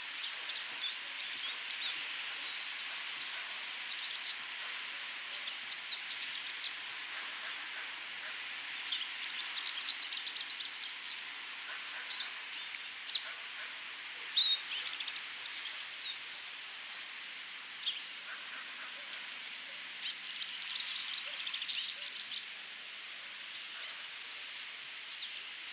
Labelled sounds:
Black-chinned Siskin (Spinus barbatus)